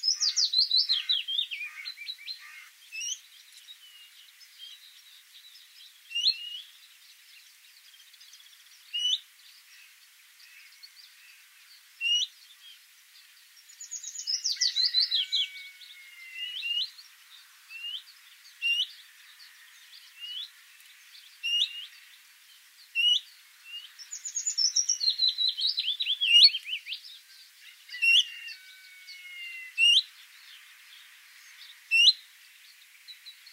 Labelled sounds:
Willow Warbler (Phylloscopus trochilus)